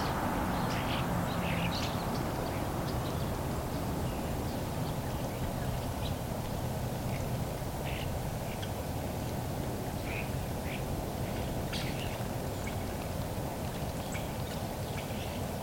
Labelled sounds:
Common Starling (Sturnus vulgaris)
- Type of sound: song